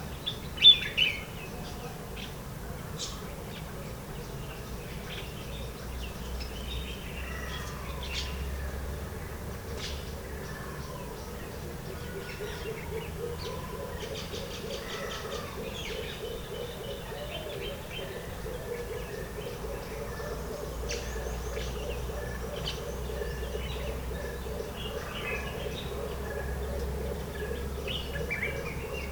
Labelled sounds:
Common Bulbul (Pycnonotus barbatus)